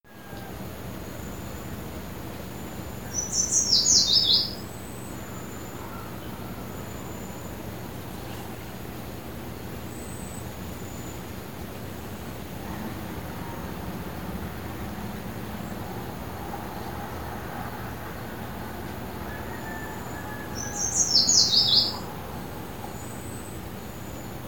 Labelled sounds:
Mangrove Warbler (Setophaga petechia)
- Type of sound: song
- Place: El Cove, San Andrés y Providencia, Colombia
- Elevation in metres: 10
- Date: 2019-12-16 05:32